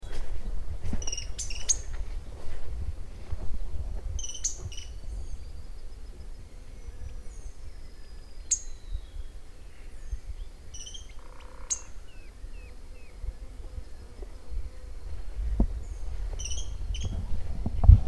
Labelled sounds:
Eared Pygmy Tyrant (Myiornis auricularis)
- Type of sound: song
- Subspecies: auricularis
- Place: Forestal Belga (Cruce Caballero), San Pedro, Misiones, Argentina
- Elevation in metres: 420
- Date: 2019-10-21 10:00
- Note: BLL538-21 "AVES ARGENTINAS/AOP Inventario Fauna"